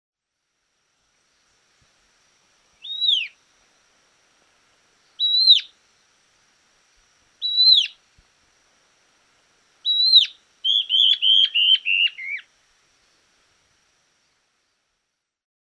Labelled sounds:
Stripe-backed Antbird (Myrmorchilus strigilatus)
- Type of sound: song
- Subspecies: suspicax
- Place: Este de Formosa, Argentina